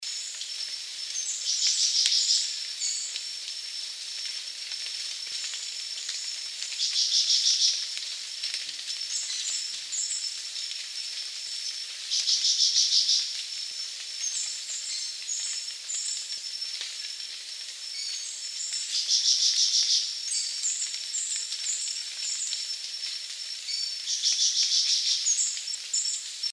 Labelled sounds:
Chestnut-bellied Euphonia (Euphonia pectoralis)
- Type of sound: call
- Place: Serra do Ouro, Estação Ecológica de Murici, Murici, Alagoas, Brazil
- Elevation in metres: 480
- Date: 2002-10-08 10:40